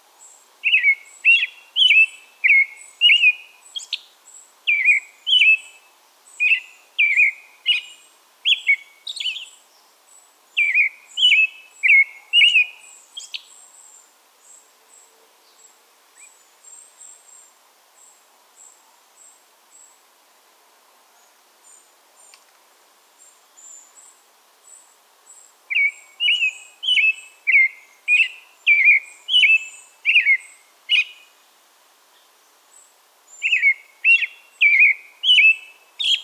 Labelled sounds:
American Robin (Turdus migratorius)